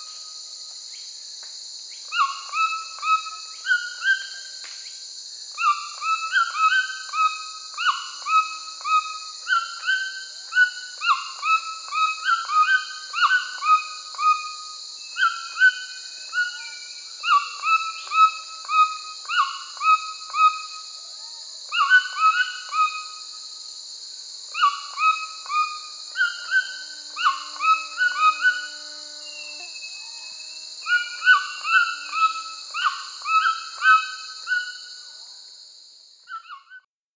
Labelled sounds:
White-throated Toucan (Ramphastos tucanus)
- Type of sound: song